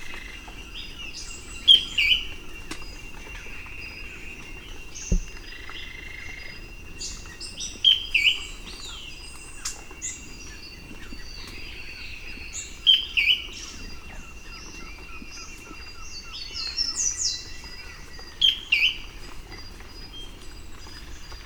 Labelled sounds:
Ferruginous Antbird (Drymophila ferruginea)
- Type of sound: song